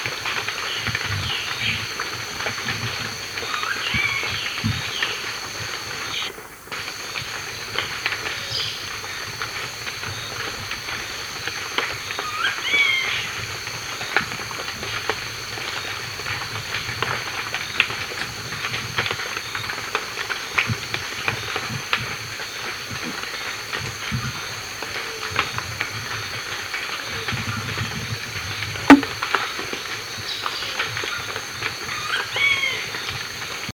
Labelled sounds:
Scaly-breasted Woodpecker (Celeus grammicus)
- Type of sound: call